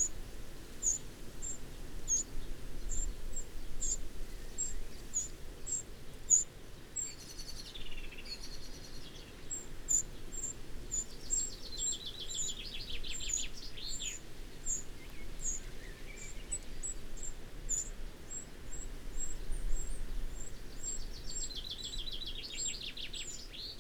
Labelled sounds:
Eurasian Wren (Troglodytes troglodytes)